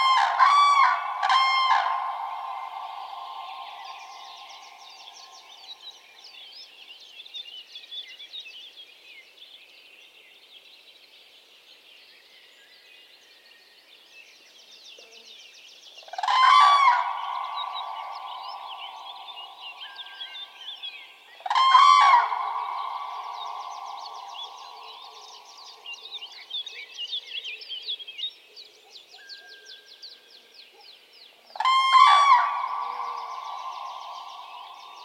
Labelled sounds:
Common Crane (Grus grus)
- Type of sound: song